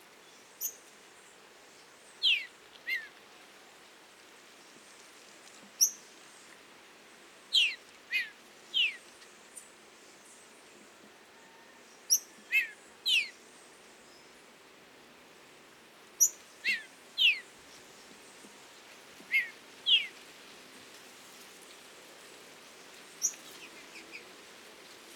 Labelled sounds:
Lesser Antillean Saltator (Saltator albicollis)